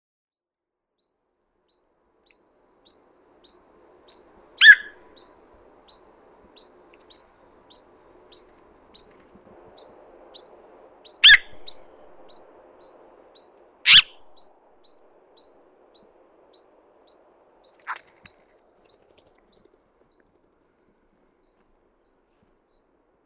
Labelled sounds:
Siberian Jay (Perisoreus infaustus)
- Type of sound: call
- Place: Folldal, Hedmark, Norway
- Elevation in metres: 900
- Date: 2013-07-15 07:30